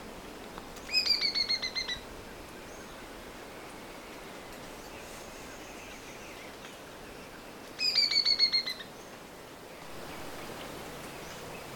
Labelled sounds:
White-shouldered Fire-eye (Pyriglena leucoptera)
- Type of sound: alarm call, call
- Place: Poções, Bahia, Brazil
- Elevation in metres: 1000
- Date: 2017-11-06 07:30